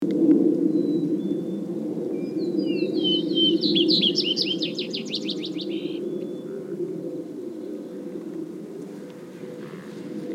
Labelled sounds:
American White Pelican (Pelecanus erythrorhynchos)
- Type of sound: call, wing noise
- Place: Grey Cloud Dunes SNA, Washington, Minnesota, United States
- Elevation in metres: 220
- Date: 2014-04-18 10:40